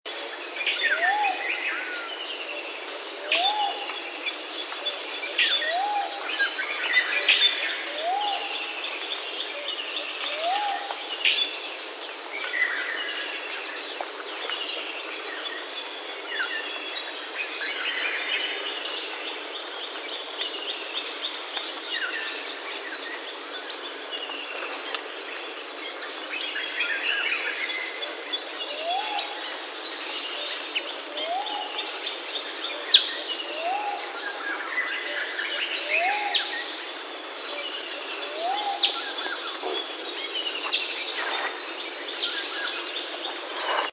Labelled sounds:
Barusan Cuckoo-Dove (Macropygia modiglianii)
- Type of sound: song
- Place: Siberut Utara, Kabupaten Kepulauan Mentawai, Sumatera Barat, Indonesia
- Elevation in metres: 30
- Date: 2018-07-02 08:00